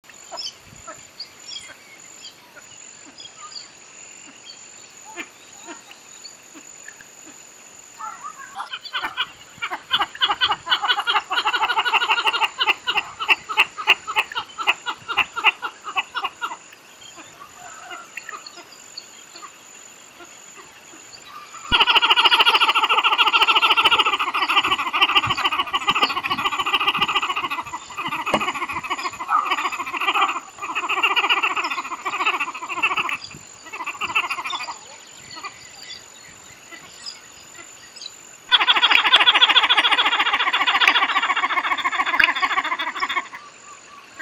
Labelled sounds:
Pied-billed Grebe (Podilymbus podiceps)
- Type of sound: song
- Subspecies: antarcticus
- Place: Pisicultura - Goiânia, Goiânia, Goiás, Brazil
- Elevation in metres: 700
- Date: 2018-12-05 16:09